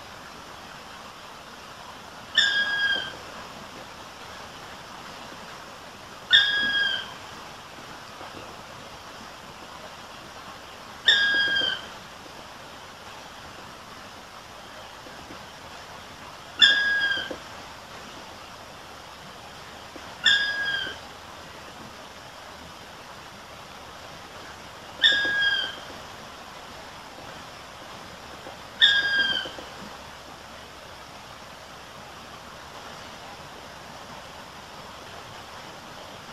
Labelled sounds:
Black Woodpecker (Dryocopus martius)